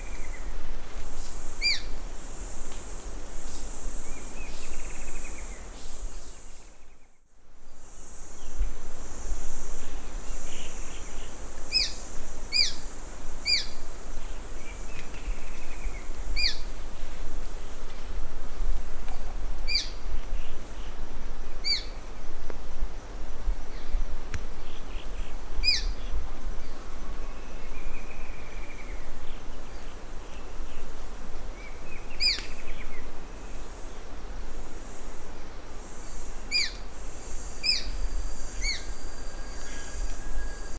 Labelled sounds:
Silvery-flanked Antwren (Myrmotherula luctuosa)
- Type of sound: call